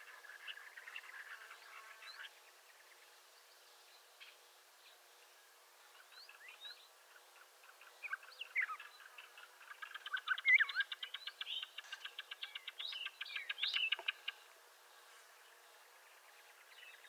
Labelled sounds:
Curve-billed Thrasher (Toxostoma curvirostre)
- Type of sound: song